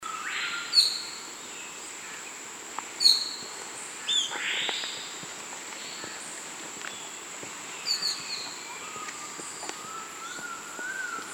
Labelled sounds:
Red-billed Pied Tanager (Lamprospiza melanoleuca)
- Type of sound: call
- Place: Floresta Nacional do Tapajós, km67, Brazil
- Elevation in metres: 150
- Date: 2000-11-26 08:47
- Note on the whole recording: terra firme forest - several birds